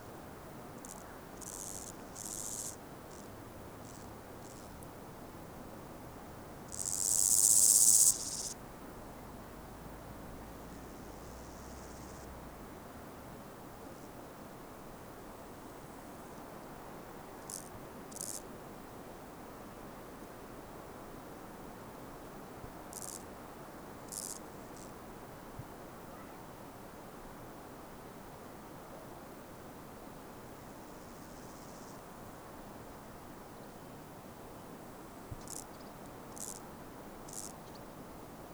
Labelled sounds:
Omocestus raymondi
- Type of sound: calling song
- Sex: male
- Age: adult
- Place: Slope N. Vicdessos, France
- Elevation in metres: 800
- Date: 1993-08-15
- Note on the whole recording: enkele mannen, wat bijgeluid, 21.9°C, setting:10.0, social: mmf